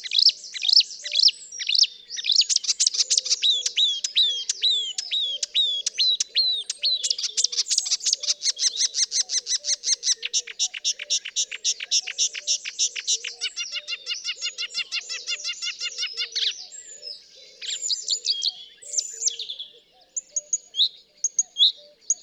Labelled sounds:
Marsh Warbler (Acrocephalus palustris)
- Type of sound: song